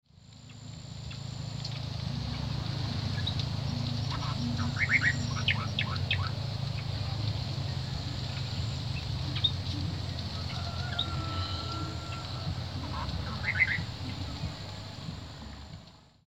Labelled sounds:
Greater Swamp Warbler (Acrocephalus rufescens)
- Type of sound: song
- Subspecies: ansorgei
- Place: Dunga, Kisumu, Kenya
- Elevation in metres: 1150
- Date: 2017-12-02 17:30